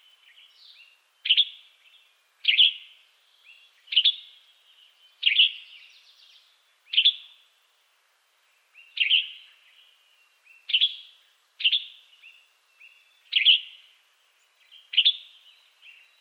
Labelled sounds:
Western Tanager (Piranga ludoviciana)